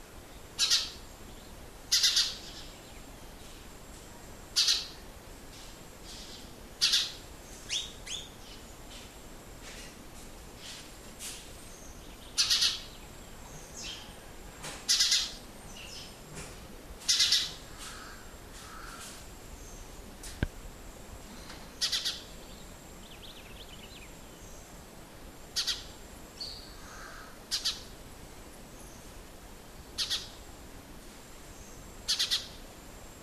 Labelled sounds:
House Sparrow (Passer domesticus)
- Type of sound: Song